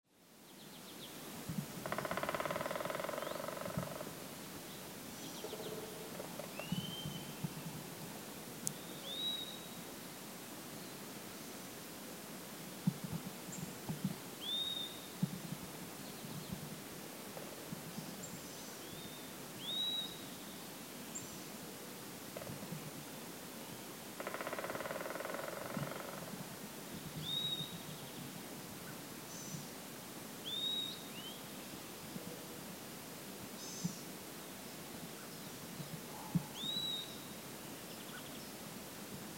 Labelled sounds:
Guayaquil Woodpecker (Campephilus gayaquilensis)
- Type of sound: drumming
- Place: Reserva Natural La Ceiba (Zapotillo - Loja) Cabeza de Toro, Ecuador
- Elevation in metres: 460
- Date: 2014-09-05 07:00